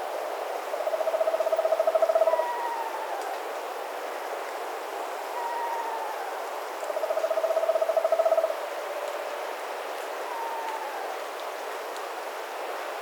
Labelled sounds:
Eastern Screech Owl (Megascops asio)